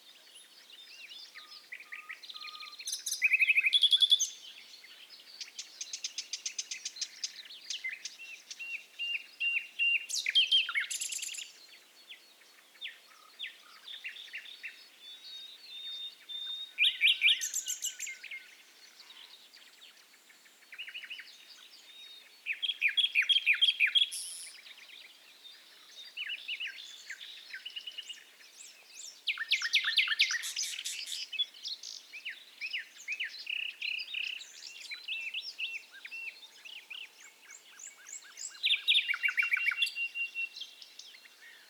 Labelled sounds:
Common Nightingale (Luscinia megarhynchos)
- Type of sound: song